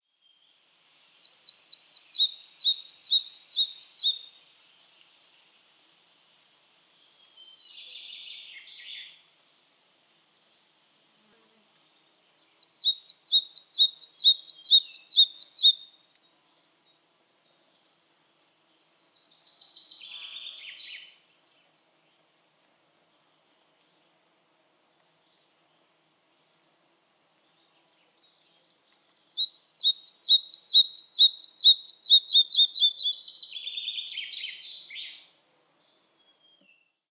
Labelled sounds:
Red-breasted Flycatcher (Ficedula parva)
- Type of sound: song
- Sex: male
- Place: Överrödå, Umeå, Västerbottens län, Sweden
- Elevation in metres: 280
- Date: 2023-06-09 07:30